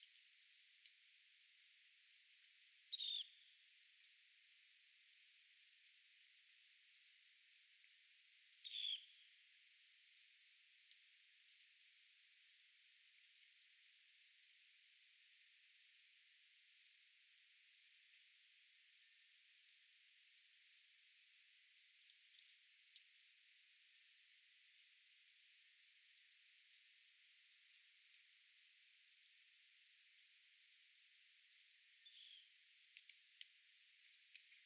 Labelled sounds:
Dunlin (Calidris alpina)
- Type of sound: nocturnal flight call
- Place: Albussac, Corrèze, Nouvelle-Aquitaine, France
- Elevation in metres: 440
- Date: 2021-10-17 01:05